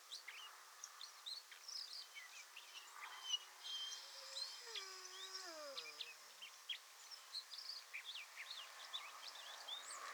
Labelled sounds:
Red Crossbill (Loxia curvirostra)